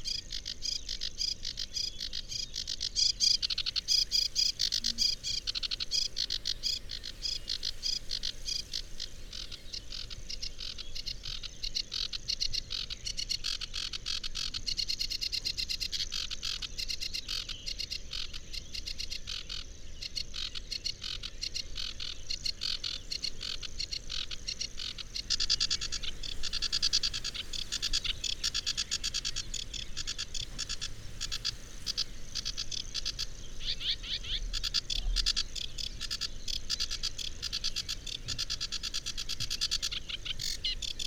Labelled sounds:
Sedge Warbler (Acrocephalus schoenobaenus)
- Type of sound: song